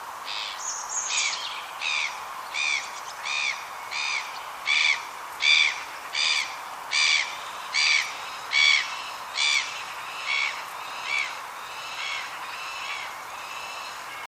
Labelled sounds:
Peregrine Falcon (Falco peregrinus)
- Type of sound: alarm call
- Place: Paimpol, Côtes-d'Armor, Bretagne, France
- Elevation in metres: 10
- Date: 2020-09-02 11:00
- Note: The birds are posed on the mudflat. Ad + juv